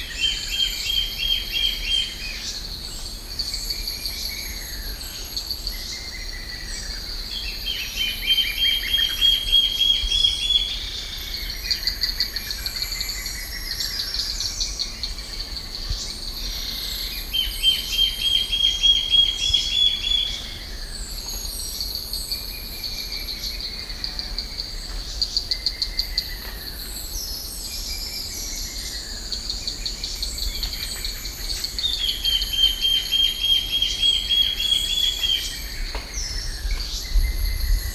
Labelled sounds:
Rufous-breasted Leaftosser (Sclerurus scansor)
- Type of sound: song